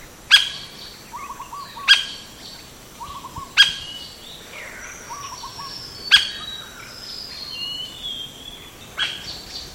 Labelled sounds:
Laced Woodpecker (Picus vittatus)
- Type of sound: call
- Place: Kuala Selangor, Selangor, Malaysia
- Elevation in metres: 20
- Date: 2014-07-23 09:00